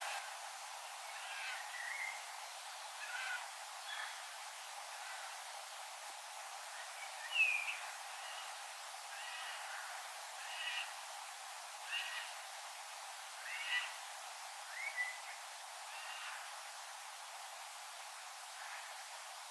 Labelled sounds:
Eurasian Jay (Garrulus glandarius)
- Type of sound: call
- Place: Siebentischwald, Augsburg, Bavarian Swabia, Bavaria -weLAGERÄ-kl.tan, Germany
- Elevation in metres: 500
- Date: 2016-04-11 13:30